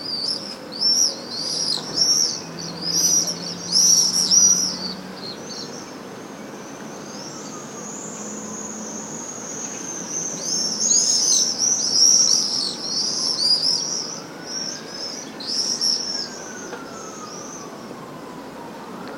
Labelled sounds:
Common Swift (Apus apus)
- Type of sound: call